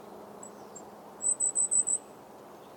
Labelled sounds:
Goldcrest (Regulus regulus)
- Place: Beijumerbos, Groningen, Groningen, Netherlands
- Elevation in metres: 0
- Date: 2021-03-10 13:00
- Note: No modifications, little forest near city, bird was walking on fallen tree at about 4 m distance, 8 degrees Celsius cloudy